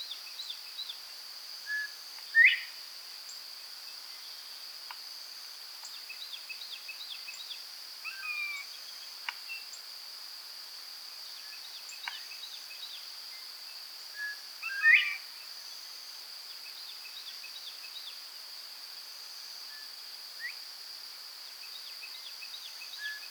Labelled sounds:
Northern Bobwhite (Colinus virginianus)
- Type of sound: song